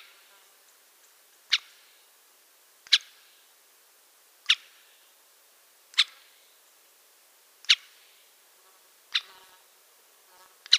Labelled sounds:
California Thrasher (Toxostoma redivivum)
- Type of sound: call